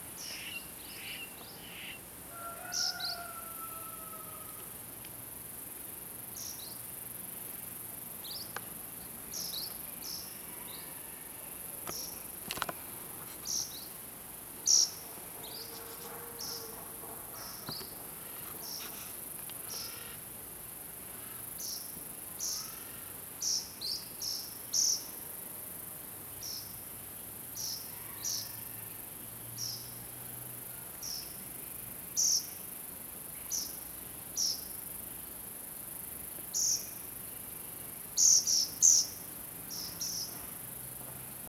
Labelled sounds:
Black-capped Swallow (Atticora pileata)
- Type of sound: flight call
- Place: Camino a Río Sumpul, Chalatenango, El Salvador
- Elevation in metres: 2100
- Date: 2015-07-19 07:30
- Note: Se observó un grupo pequeño volando a baja altura y vocalizando